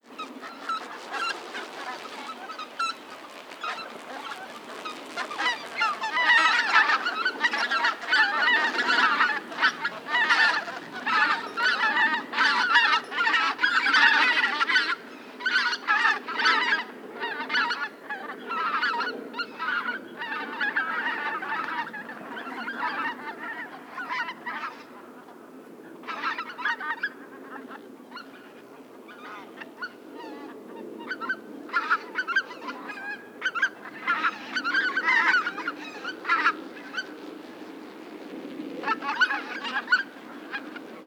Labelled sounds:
Greater White-fronted Goose (Anser albifrons)
- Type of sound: call, flight call
- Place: Giessen (near Hungen), Giessen, Hessen, Germany
- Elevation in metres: 130
- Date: 2022-12-10 11:00